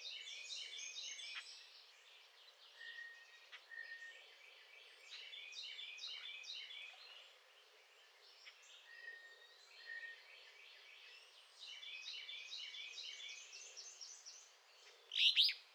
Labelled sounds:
Alder Flycatcher (Empidonax alnorum)